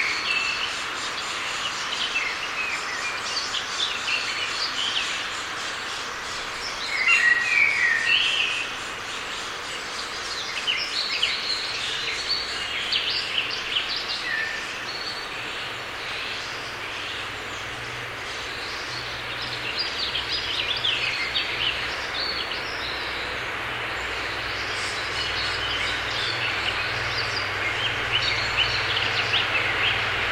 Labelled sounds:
Black Woodpecker (Dryocopus martius)
- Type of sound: song